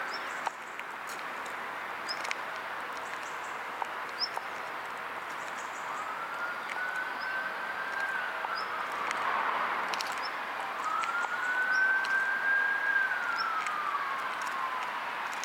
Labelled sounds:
Black Redstart (Phoenicurus ochruros)
- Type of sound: call
- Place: Cork, Cork City, County Cork, Ireland
- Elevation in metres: 0
- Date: 2018-12-30 15:23
- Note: Calls from a female type. High pass filter applied below 2kHz